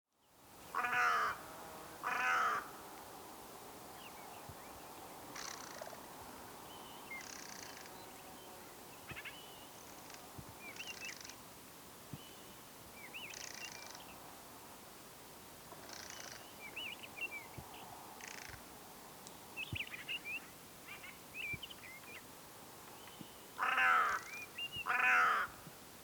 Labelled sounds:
Hooded Crow (Corvus cornix)
- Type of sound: call
- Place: Ziarat, Golestan Province, Iran
- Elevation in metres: 2400
- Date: 2022-04-27 09:05